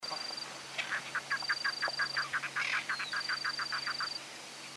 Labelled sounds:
Chotoy Spinetail (Schoeniophylax phryganophilus)
- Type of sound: subsong
- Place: Rio Pixaim, Poconé, Mato Grosso, Brazil
- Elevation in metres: 110
- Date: 2007-07-11 11:16